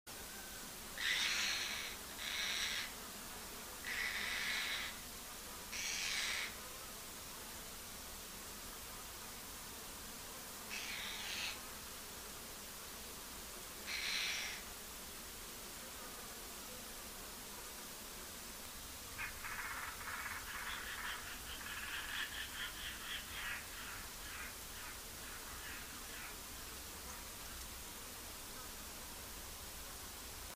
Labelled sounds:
European Roller (Coracias garrulus)
- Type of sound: call
- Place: la lantejuela, sevilla, andalucía, Spain
- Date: 2016-04-07